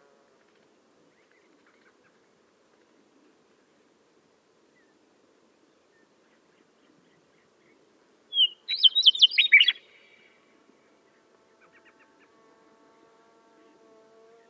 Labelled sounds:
Western Meadowlark (Sturnella neglecta)
- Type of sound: song